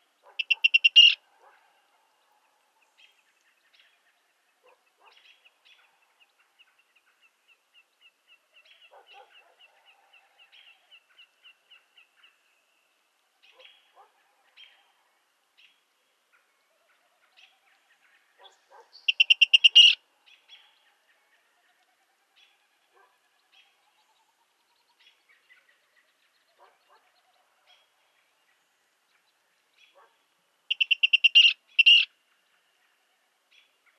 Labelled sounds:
Virginia Rail (Rallus limicola)
- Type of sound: call